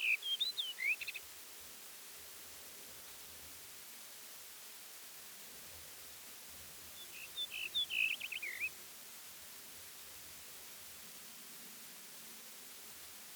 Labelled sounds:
Common Rock Thrush (Monticola saxatilis)